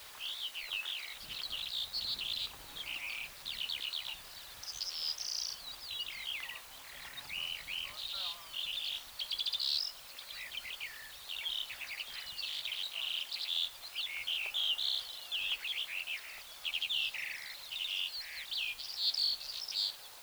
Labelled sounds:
Calandra Lark (Melanocorypha calandra)
- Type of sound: song
- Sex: male
- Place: Arrondissement d'Arles (near Saint-Martin-de-Crau), Bouches-du-Rhone, Provence-Alpes-Côte d'Azur, France
- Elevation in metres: 10
- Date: 2023-06-07 20:55